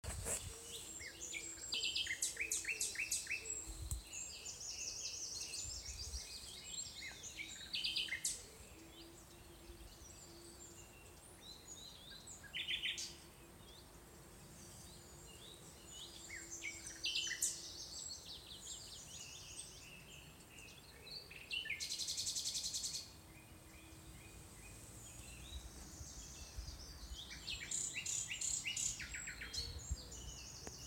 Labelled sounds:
Common Nightingale (Luscinia megarhynchos)
- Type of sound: song
- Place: Kroghage, Gedser, Region Zealand, Denmark
- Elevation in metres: 0
- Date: 2019-05-05 07:50